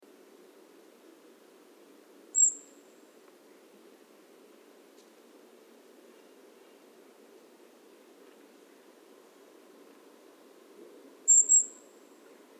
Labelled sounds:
Golden-crowned Kinglet (Regulus satrapa)
- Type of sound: call
- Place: Wilton, Hillsborough County, New Hampshire, United States
- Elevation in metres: 220
- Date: 2021-01-01 11:30